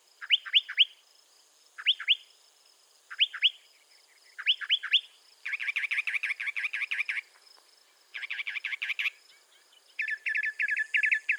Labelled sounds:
Northern Mockingbird (Mimus polyglottos)
- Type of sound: song